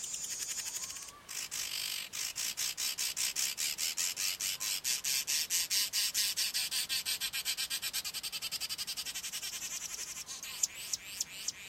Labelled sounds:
Cape Weaver (Ploceus capensis)
- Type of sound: song